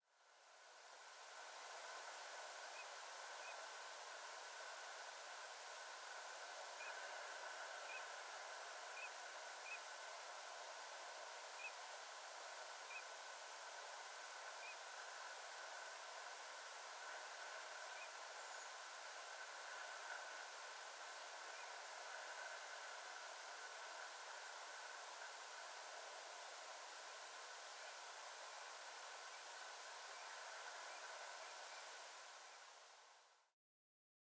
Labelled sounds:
Eurasian Teal (Anas crecca)
- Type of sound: nocturnal flight call
- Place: Landsort, Nynäshamn Municipality, Stockholms län, Sweden
- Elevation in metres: 10
- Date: 2021-04-20 00:00